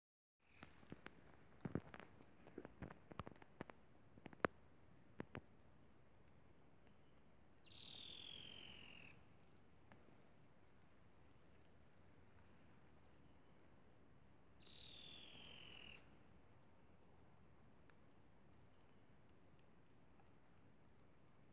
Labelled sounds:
Rufous-headed Pygmy Tyrant (Pseudotriccus ruficeps)
- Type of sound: call
- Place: RNA Fuertesi, near Cajamarca, Tolima, Colombia
- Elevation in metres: 3100
- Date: 2016-07-01 09:00